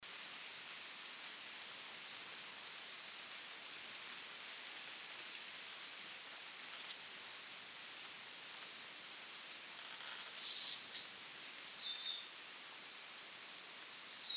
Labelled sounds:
Bagobo Babbler (Leonardina woodi)
- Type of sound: call
- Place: New Bataan, Compostela Valley, Davao Region, Philippines
- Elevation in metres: 1300
- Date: 2020-02-12 07:47
- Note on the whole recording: Two birds, presumably a pair